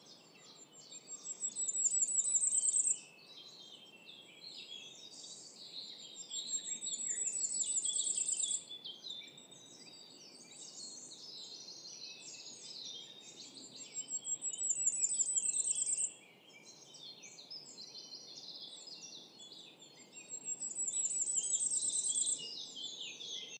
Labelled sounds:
Common Firecrest (Regulus ignicapilla)
- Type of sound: song
- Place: Oder-Spree (near Storkow (Mark)), Brandenburg, Germany
- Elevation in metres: 40
- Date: 2022-04-19 07:00